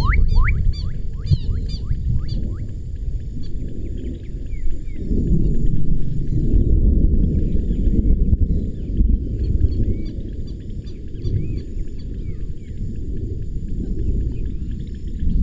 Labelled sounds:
Black-capped Donacobius (Donacobius atricapilla)